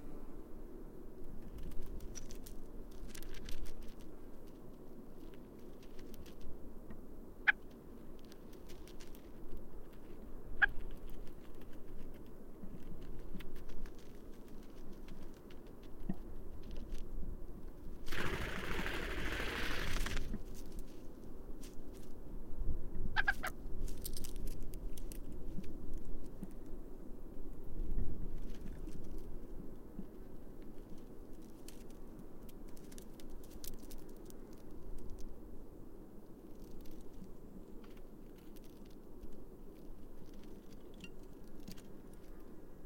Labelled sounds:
White-tailed Ptarmigan (Lagopus leucura)